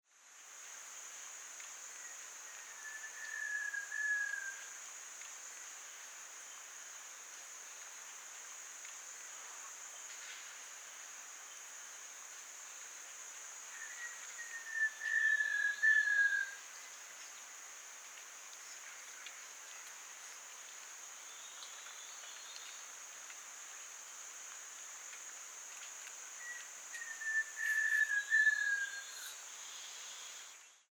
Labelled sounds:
Red-tailed Bristlebill (Bleda syndactylus)
- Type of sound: song
- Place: Kirimia, Semuliki National Park, Bundibugyo, Western Region, Uganda
- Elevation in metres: 700
- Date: 2015-03-09 10:29